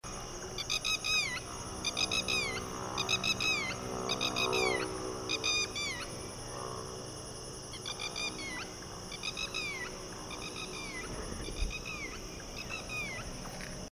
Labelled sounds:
Red-wattled Lapwing (Vanellus indicus)
- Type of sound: call
- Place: ตำบล บางม่วง, อำเภอ ตะกั่วป่า, พังงา, Thailand
- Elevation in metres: 10
- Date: 2019-02-21 19:26